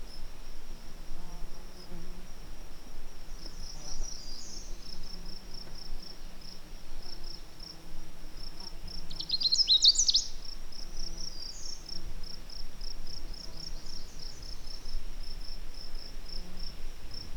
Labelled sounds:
Canada Warbler (Cardellina canadensis)
- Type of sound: song